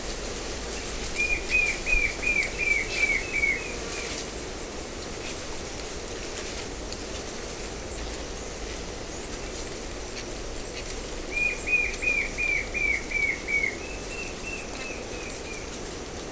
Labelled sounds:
White-shouldered Fire-eye (Pyriglena leucoptera)
- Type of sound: song
- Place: Espraiado, Maricá, Rio de Janeiro, Brazil
- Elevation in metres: 420
- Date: 2020-11-30 10:20